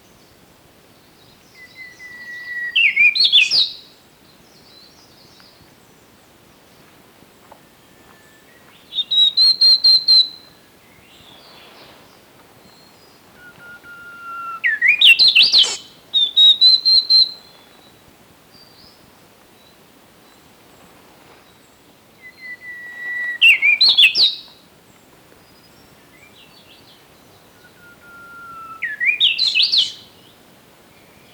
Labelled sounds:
Philippine Bush Warbler (Horornis seebohmi)
- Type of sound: call, song
- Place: Luzon; Mt. Polis, Philippines
- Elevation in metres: 1900
- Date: 1985-03-06 07:20
- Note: Two in dense bushes and grasses, on open forest slope near summit of pass